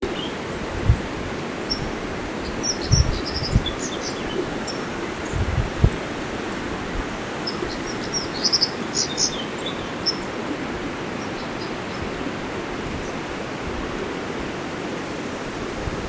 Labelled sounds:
American Dipper (Cinclus mexicanus)
- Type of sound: song
- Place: Laguna Magdalena, Huehuetenango Department, Guatemala
- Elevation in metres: 2900
- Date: 2019-09-30 14:00